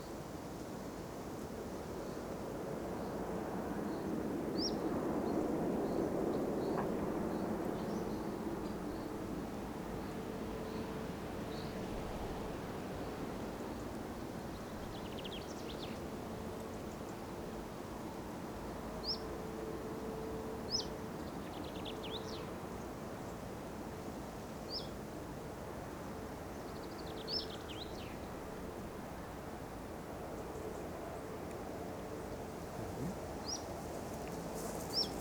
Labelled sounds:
Common Chiffchaff (Phylloscopus collybita)